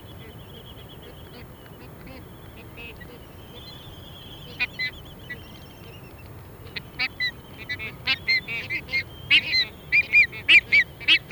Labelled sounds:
Black-footed Albatross (Phoebastria nigripes)
- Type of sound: call